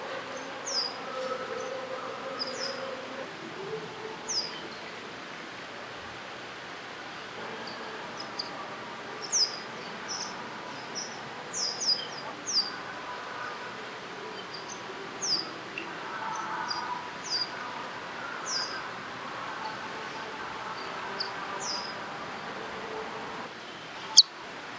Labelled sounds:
Blue-and-white Swallow (Pygochelidon cyanoleuca)
- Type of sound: call
- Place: Caldas Novas-Goiás: Pousada Jardim das Primaveras, Brazil
- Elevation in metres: 700
- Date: 2022-08-26 10:33